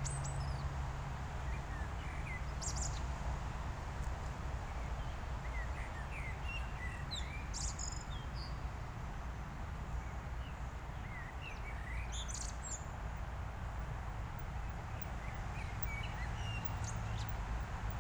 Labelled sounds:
Common Blackbird (Turdus merula)
- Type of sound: song